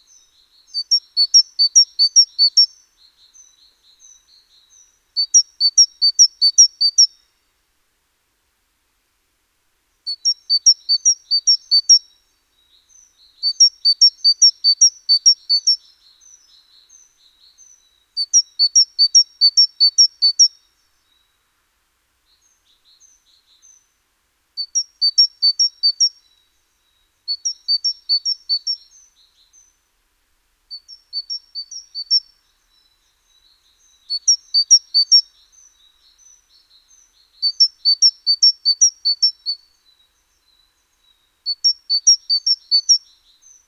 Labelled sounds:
Great Tit (Parus major)
- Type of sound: song